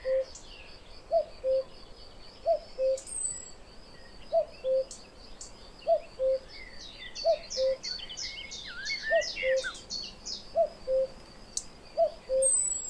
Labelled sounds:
Common Cuckoo (Cuculus canorus)
- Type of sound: song